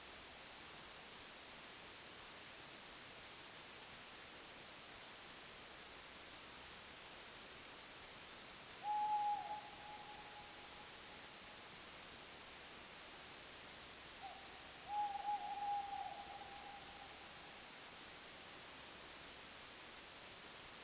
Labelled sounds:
Tawny Owl (Strix aluco)
- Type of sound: song